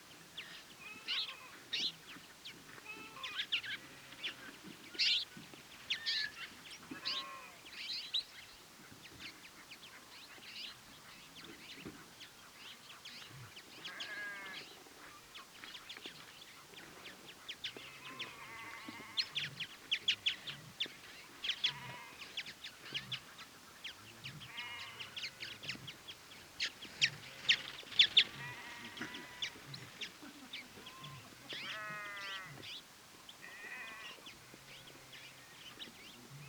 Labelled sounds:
Twite (Linaria flavirostris)
- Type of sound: flight call, nocturnal flight call
- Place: Chandmani, Khovd, Mongolia
- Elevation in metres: 3200
- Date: 2022-08-27 07:00